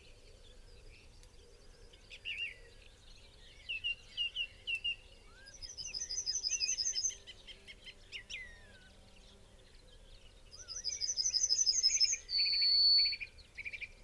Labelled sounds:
Yellowhammer (Emberiza citrinella)
- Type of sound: song